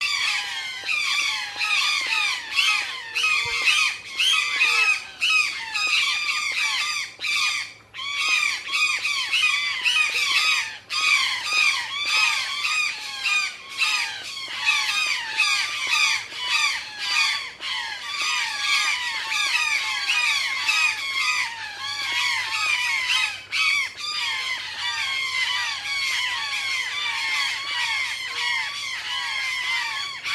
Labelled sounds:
Brown Jay (Psilorhinus morio)
- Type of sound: alarm call
- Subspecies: palliatus
- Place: Lago Sac Peten, finca HarmonyStation, Remate, Petén, Guatemala
- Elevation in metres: 120
- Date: 2016-10-11 04:30